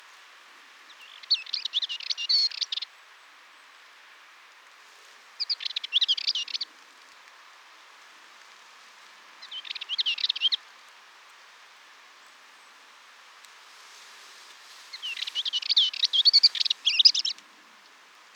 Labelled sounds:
Dartford Warbler (Curruca undata)
- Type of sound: song
- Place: Forêt Domaniale des Trois Pignons (near Milly-la-Forêt), Essonne, Île-de-France, France
- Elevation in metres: 110
- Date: 2020-02-22 07:30